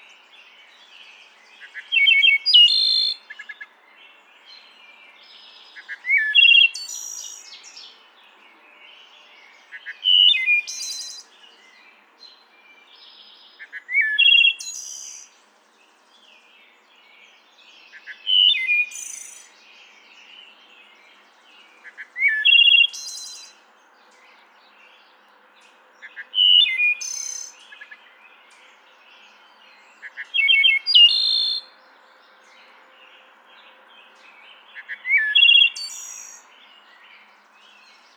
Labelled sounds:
Wood Thrush (Hylocichla mustelina)
- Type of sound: song